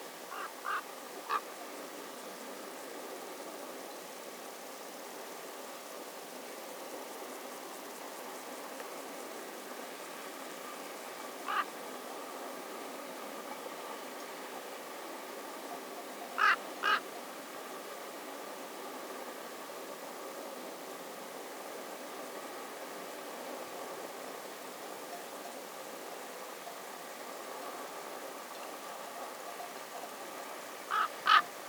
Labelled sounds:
Northern Raven (Corvus corax)
- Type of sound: flight call
- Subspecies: corax
- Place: Schenna, South Tyrol, Trentino-South Tyrol, Italy
- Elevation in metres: 2100
- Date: 2019-08-27 16:30
- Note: Bird from a group of five calling in flight above summer pastures, along the slopes of a secondary summit of the Hönispitz where they roost. Background noises: bugs, cowbells, wind Distance: >15m Equipment: Tascam DR-100mkIII + Sennheiser ME66/K6 + Rycote Super Softie Edits: -12dB high-pass filter at 600Hz